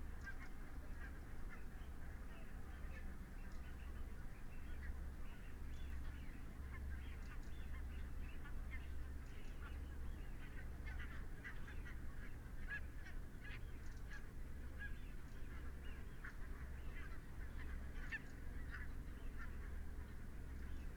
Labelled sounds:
Barnacle Goose (Branta leucopsis)